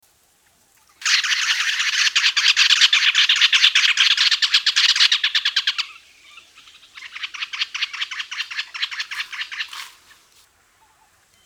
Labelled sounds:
Brown Babbler (Turdoides plebejus)
- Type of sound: call
- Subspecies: cinerea
- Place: Airport Road, Gambela, Ethiopia
- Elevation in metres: 500
- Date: 2014-12-16 07:45
- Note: calls from a small group of birds moving high through somewhat open dry forest